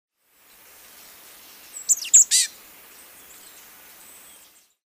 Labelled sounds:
Chestnut-backed Chickadee (Poecile rufescens)
- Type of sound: call
- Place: Patrick Point State Park, Humboldt County, California, United States
- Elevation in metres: 100
- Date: 2017-01-28 08:59